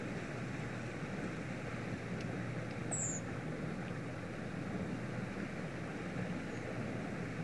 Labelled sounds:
Redwing (Turdus iliacus)
- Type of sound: nocturnal flight call
- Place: Barleycove, County Cork, Ireland
- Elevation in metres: 0
- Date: 2022-11-28 04:00